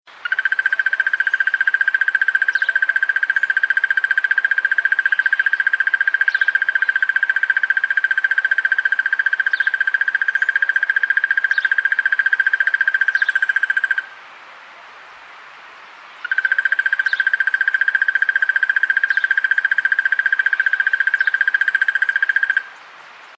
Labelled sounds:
Crested Barbet (Trachyphonus vaillantii)
- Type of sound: call
- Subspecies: vaillantii
- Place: Kruger NP, South Africa
- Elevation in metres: 300
- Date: 2009-12-25 11:49